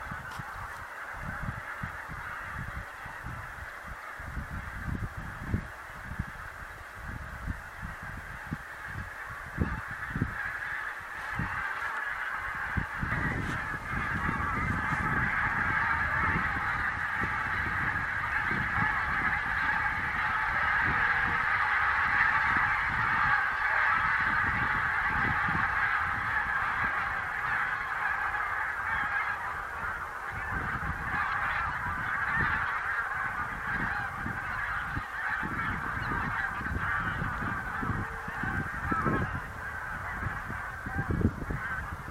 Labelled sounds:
Greylag Goose (Anser anser)
- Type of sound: call
- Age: adult
- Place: Gmina Brochów (near Sochaczew), Sochaczew County, Masovian Voivodeship, Poland
- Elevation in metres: 70
- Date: 2024-01-10 08:30
- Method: in the hand
- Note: 3000 birds, scared by white-tailed eagle